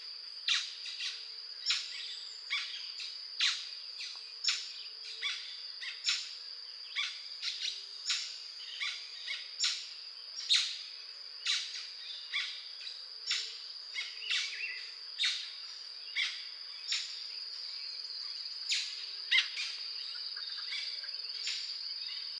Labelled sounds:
Black-headed Saltator (Saltator atriceps)
- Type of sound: call